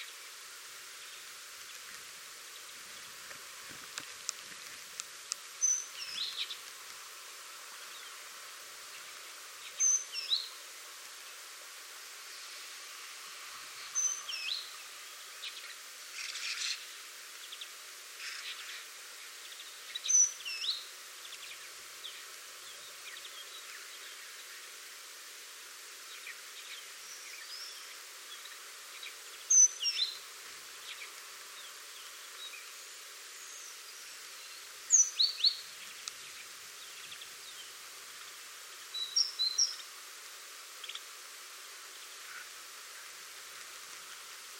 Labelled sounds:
Snow Bunting (Plectrophenax nivalis)